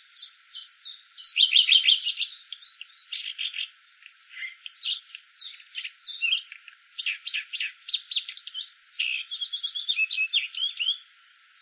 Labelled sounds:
Common Redstart (Phoenicurus phoenicurus)